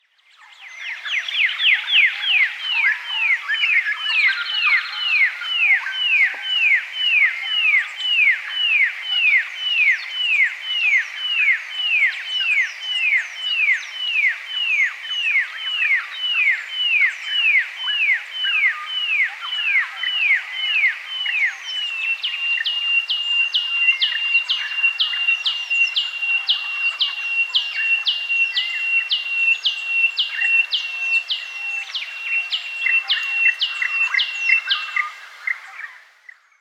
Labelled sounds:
Rufous Whistler (Pachycephala rufiventris)
- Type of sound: song
- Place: Bowra Station, near Cunnamulla, Queensland, Australia
- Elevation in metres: 200
- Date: 2015-10-15 09:30
- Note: Long repetitive notes of two call types